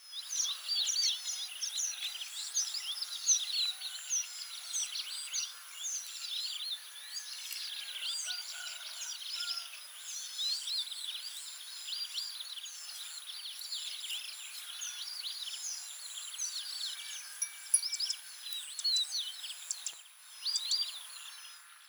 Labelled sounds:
Red Avadavat (Amandava amandava)
- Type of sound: call, song
- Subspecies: punicea
- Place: Nong Khamsen wetland, Vientiane Prefecture, Laos
- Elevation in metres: 170
- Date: 2020-04-30 07:30
- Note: Same as XC552807, with calls from second bird audible in this cut (presumably a pair)